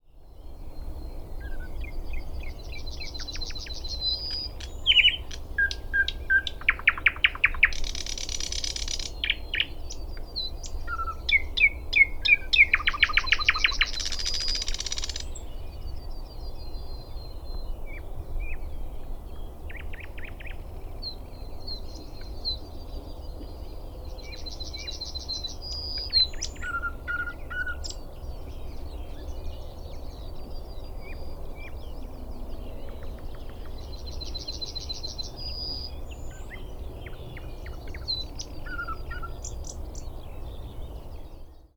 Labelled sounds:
Thrush Nightingale (Luscinia luscinia)
- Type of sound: song
- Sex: male
- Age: adult
- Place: Ogrodniczki, Podlaskie Voivodeship, Poland
- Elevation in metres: 130
- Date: 2024-04-26 08:00
- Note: habitat: wet meadows in river valley; behaviour: bird singing from a willow bush